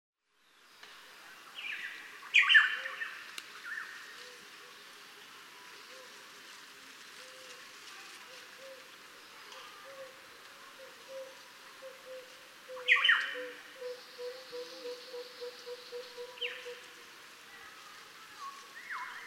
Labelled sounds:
Ethiopian Oriole (Oriolus monacha)
- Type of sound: song
- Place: Bishangari area, Lake Langano, Ethiopia
- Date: 2015-12-08 12:00